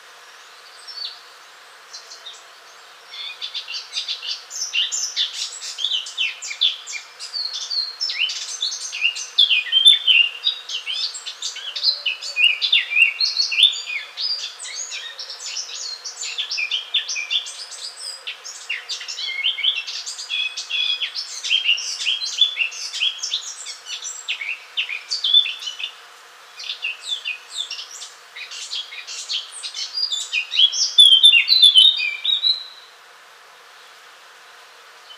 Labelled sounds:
Eurasian Blackcap (Sylvia atricapilla)
- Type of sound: song
- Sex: male
- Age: adult
- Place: Montpellier, Hérault, Occitanie, France
- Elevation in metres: 40
- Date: 2023-04-15 08:37